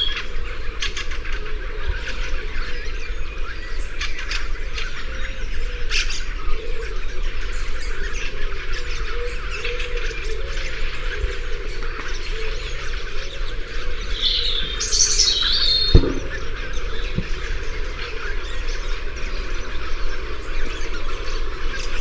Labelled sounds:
Fieldfare (Turdus pilaris)